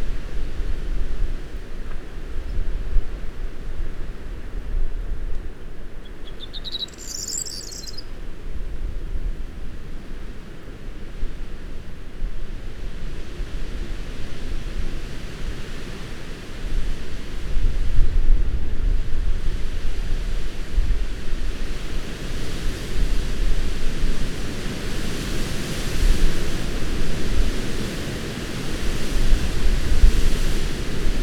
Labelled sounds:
Corn Bunting (Emberiza calandra)
- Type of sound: song